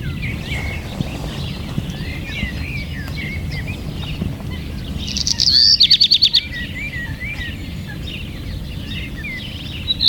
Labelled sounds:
Common Redstart (Phoenicurus phoenicurus)